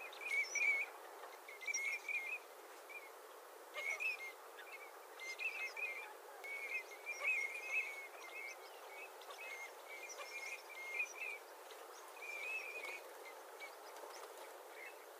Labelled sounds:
Eurasian Teal (Anas crecca)